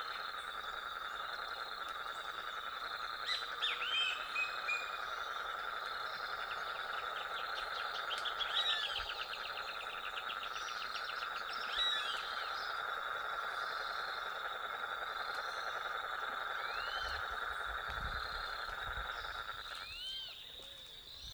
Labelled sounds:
Greater Ani (Crotophaga major)
- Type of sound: call